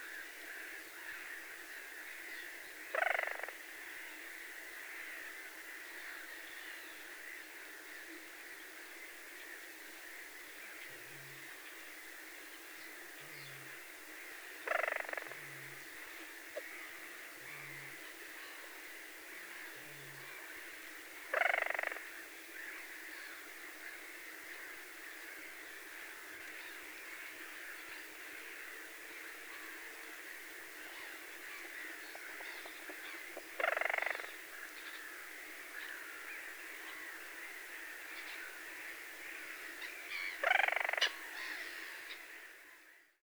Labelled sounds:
Little Crake (Zapornia parva)
- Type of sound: song